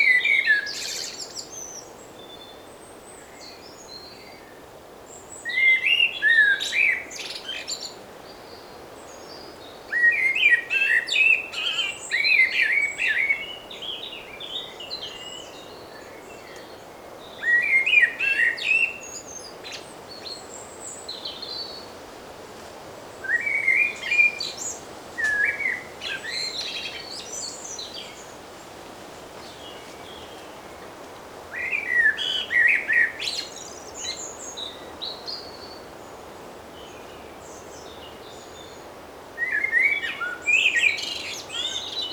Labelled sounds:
Common Blackbird (Turdus merula)
- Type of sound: song